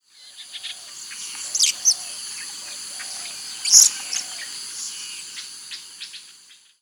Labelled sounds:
Vernal Hanging Parrot (Loriculus vernalis)
- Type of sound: call
- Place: Thai Samakkhi Village, Amphoe Wang Nam Khiao, Chang Wat Nakhon Ratchasima, Thailand
- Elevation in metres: 440
- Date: 2020-09-05 06:00